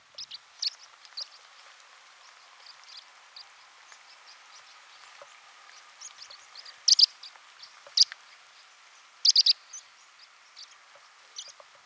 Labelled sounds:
Meadow Pipit (Anthus pratensis)
- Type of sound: flight call
- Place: Chassey, Côte-d'Or, Bourgogne-Franche-Comté, France
- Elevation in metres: 300
- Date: 2023-01-06 15:30
- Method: in the hand